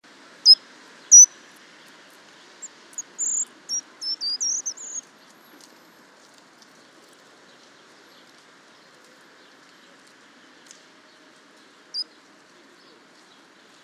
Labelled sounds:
Short-toed Treecreeper (Certhia brachydactyla)
- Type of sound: call, song
- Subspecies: brachydactyla
- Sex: male
- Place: Warszawa, Warszawa, mazowieckie, Poland
- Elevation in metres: 110
- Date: 2015-01-17 13:00
- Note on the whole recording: Lonely male, in some parts trilling song